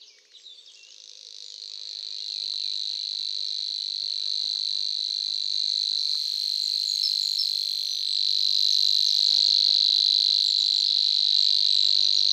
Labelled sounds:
Savi's Warbler (Locustella luscinioides)
- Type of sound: song
- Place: Gif-sur-Yvette, Essonne, Île-de-France, France
- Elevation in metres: 70
- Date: 2020-06-20 05:00